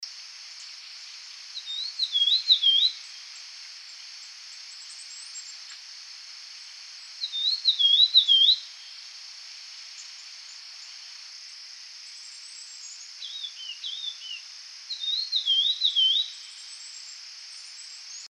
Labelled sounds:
Elegant Tit (Pardaliparus elegans)
- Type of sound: song
- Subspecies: visayanus
- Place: Nug-As Forest, Alcoy, Cebu, Central Visayas, Philippines
- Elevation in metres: 750
- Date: 2020-02-29 08:12